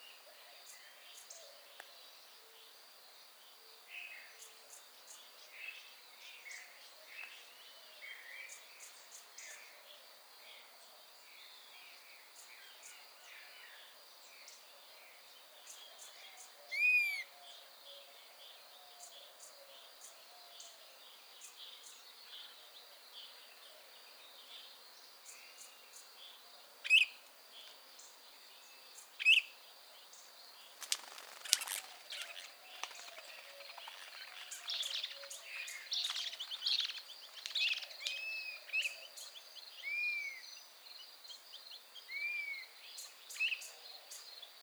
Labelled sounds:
Dusky-capped Flycatcher (Myiarchus tuberculifer)
- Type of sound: call